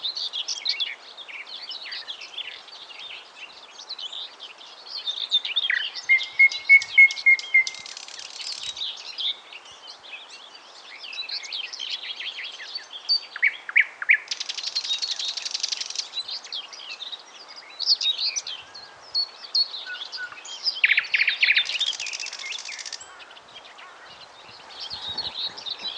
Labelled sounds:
Thrush Nightingale (Luscinia luscinia)
- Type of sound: song